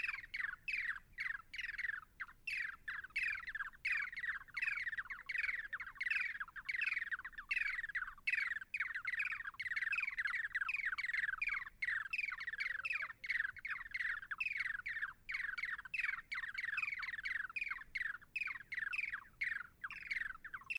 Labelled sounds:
Yellow-breasted Barbet (Trachyphonus margaritatus)
- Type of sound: song